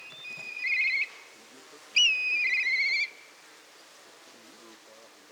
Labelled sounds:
Black Kite (Milvus migrans)
- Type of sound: flight call
- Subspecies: lineatus
- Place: Tugrug, Mankhan, Khovd, Mongolia
- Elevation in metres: 1300
- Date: 2022-08-26 09:00